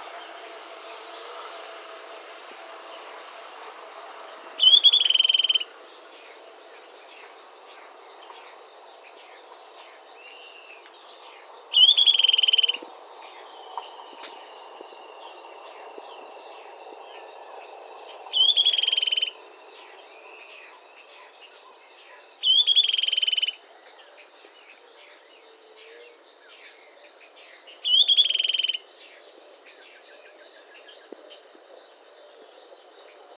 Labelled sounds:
Ashy-headed Greenlet (Hylophilus pectoralis)
- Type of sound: song